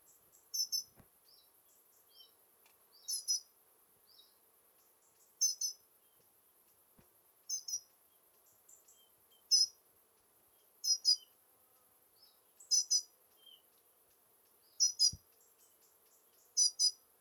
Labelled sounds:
Dunnock (Prunella modularis)
- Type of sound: call
- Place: Ouessant, Finistère, Bretagne, France
- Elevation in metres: 20
- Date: 2017-09-18 16:00
- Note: first winter bird